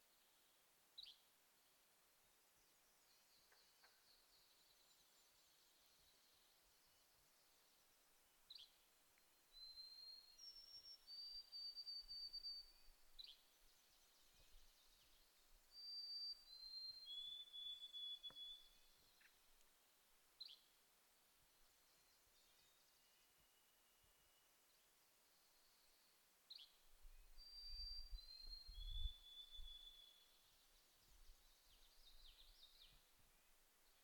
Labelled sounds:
Yellow-bellied Flycatcher (Empidonax flaviventris)
- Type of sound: song
- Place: Unorganized South Nipissing District, Nipissing District, Ontario, Canada
- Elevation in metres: 440
- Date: 2019-07-01 07:30